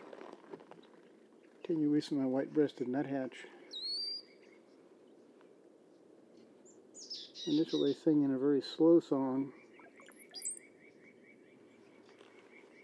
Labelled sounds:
White-breasted Nuthatch (Sitta carolinensis)